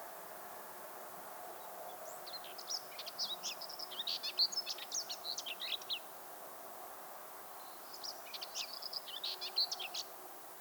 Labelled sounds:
Common Whitethroat (Curruca communis)
- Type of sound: song
- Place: Amersfoort, Amersfoort, Utrecht, Netherlands
- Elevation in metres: 30
- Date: 2022-05-19 03:23
- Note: on nocmig recording, Sylvia communis?